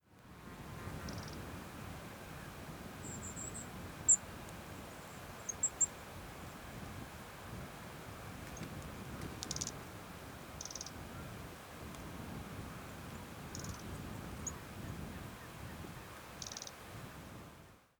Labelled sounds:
Red-breasted Flycatcher (Ficedula parva)
- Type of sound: call
- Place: Arles, Bouches-du-Rhône, Provence-Alpes-Côte d'Azur, France
- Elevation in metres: 0
- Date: 2015-09-26 19:00
- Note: Migration stop-over. High-pass filter (500Hz, 6dB)